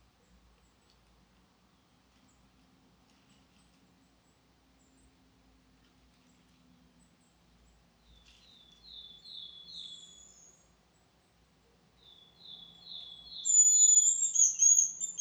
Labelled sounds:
Hazel Grouse (Tetrastes bonasia)